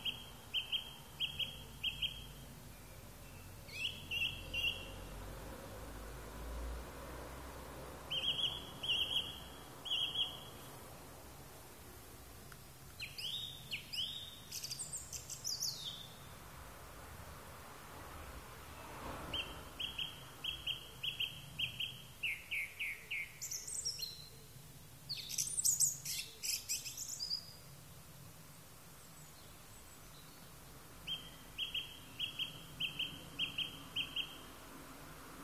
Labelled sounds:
Song Thrush (Turdus philomelos)
- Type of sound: song